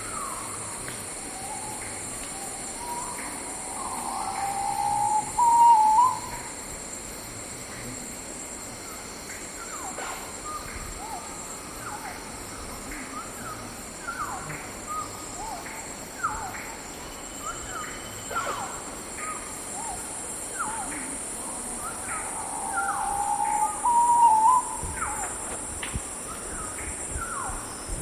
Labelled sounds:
Papuan Pitta (Erythropitta macklotii)
- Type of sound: song